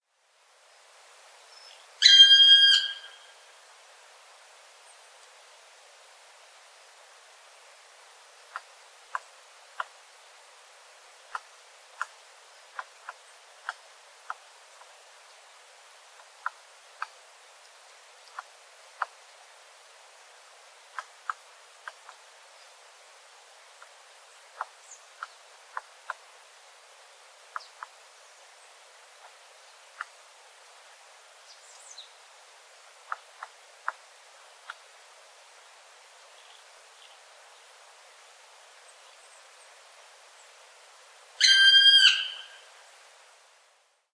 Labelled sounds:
Black Woodpecker (Dryocopus martius)
- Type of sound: call, working
- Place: Riesewohld, Dithmarschen, Schleswig-Holstein, Germany
- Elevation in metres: 25
- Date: 2007-02-16
- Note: in mixed dedicuous forest; same as XC79065, but filtered